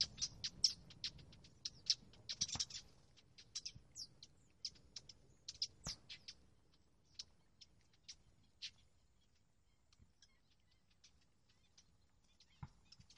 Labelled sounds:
Black-headed Weaver (Ploceus melanocephalus)